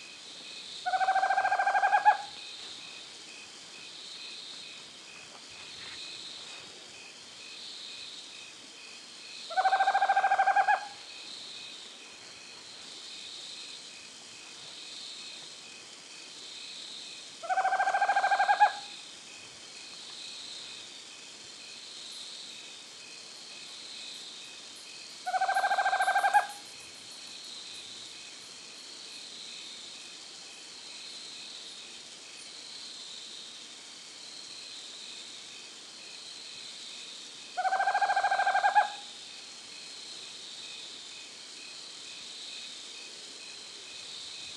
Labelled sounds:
Tropical Screech Owl (Megascops choliba)
- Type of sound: song